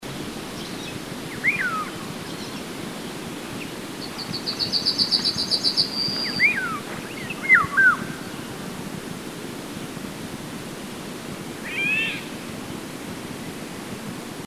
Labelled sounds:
Eurasian Golden Oriole (Oriolus oriolus)
- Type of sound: call, song
- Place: Pogorzelce, Poland
- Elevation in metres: 150
- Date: 1988-07-01
- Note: Ref. tape 2A 95-98